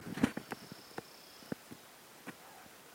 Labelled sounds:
Clay-colored Sparrow (Spizella pallida)
- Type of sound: song
- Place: Algonquin Highlands, Haliburton County, Ontario, Canada
- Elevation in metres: 380
- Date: 2015-07-04 08:00
- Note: 1 double trill from bird singing on North facing mature Hemlock Pine slope around a lake. It was suggested to me that this could be a hybrid because it sounds more trill and less buzzy then most Clay-colored Sparrow...but I have yet to lay eyes on this bird